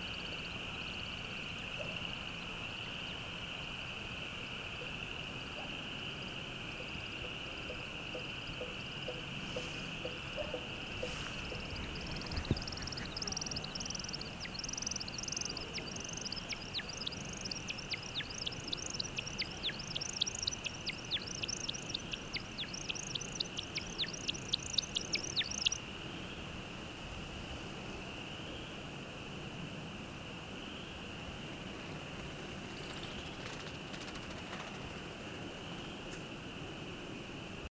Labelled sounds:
American Woodcock (Scolopax minor)